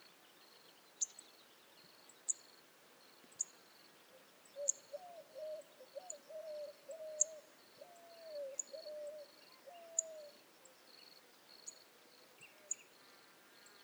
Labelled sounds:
Greater Roadrunner (Geococcyx californianus)
- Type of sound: song